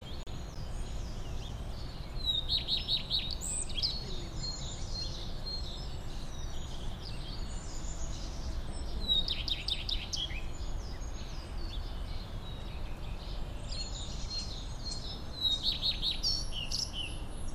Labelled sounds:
Common Redstart (Phoenicurus phoenicurus)
- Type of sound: song
- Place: Dahme-Spreewald (near Heidesee), Brandenburg, Germany
- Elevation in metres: 30
- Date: 2014-04-24 05:55